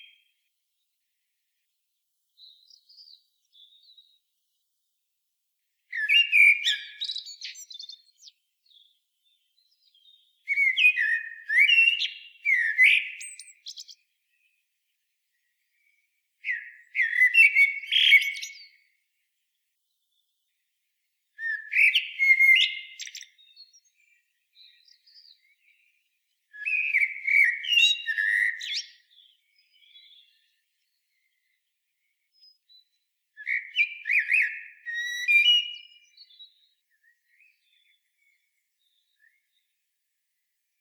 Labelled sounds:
Common Blackbird (Turdus merula)
- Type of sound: song